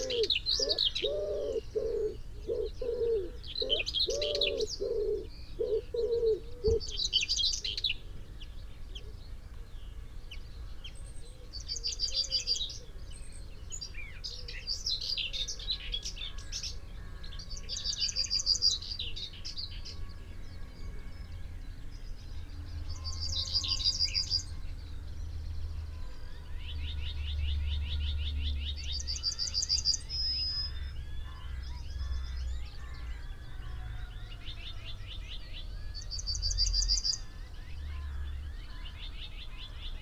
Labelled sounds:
Common Whitethroat (Curruca communis)
- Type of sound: song